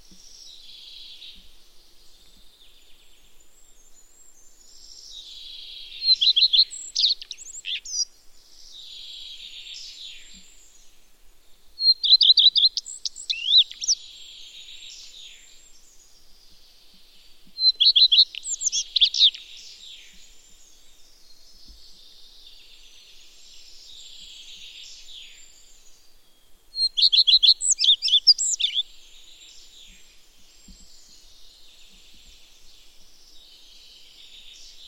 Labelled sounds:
Common Redstart (Phoenicurus phoenicurus)
- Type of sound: song